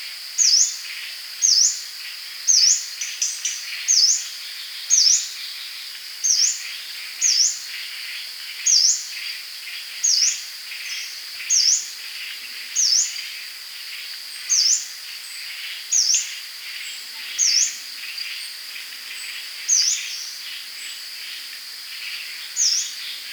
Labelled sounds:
Yellow-browed Warbler (Phylloscopus inornatus)
- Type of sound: call
- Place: Zhanjiang Shi, Guangdong Sheng, China
- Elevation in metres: 30
- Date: 2018-11-29 13:30